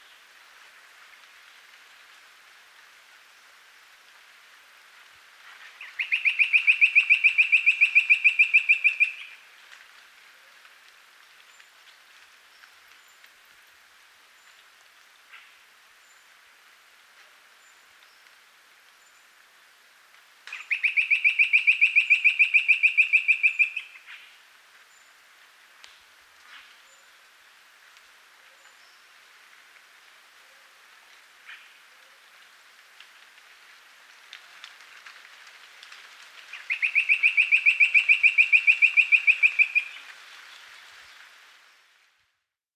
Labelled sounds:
Point-tailed Palmcreeper (Berlepschia rikeri)
- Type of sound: song